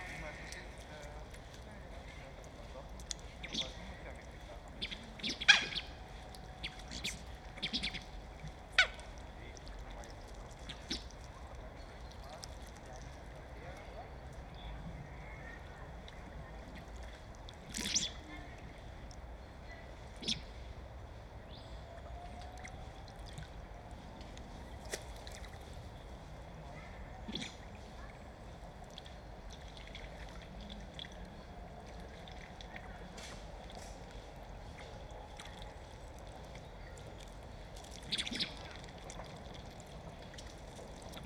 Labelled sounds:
Mandarin Duck (Aix galericulata)